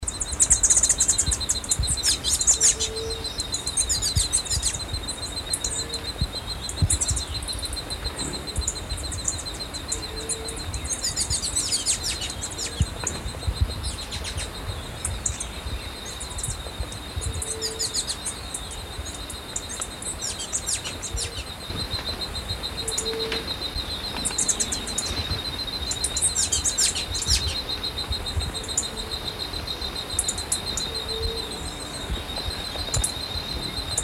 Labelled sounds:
Rufous-chested Tanager (Thlypopsis ornata)
- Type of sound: song
- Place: Azuay: upper Yunguilla Valley, Ecuador
- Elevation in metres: 1650
- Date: 1999-06-20